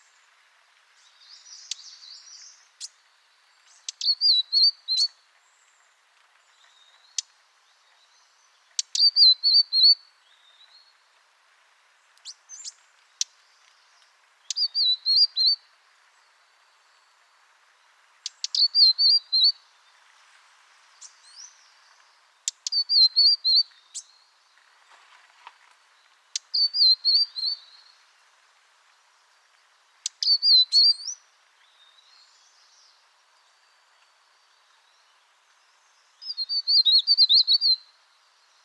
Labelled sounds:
Verditer Flycatcher (Eumyias thalassinus)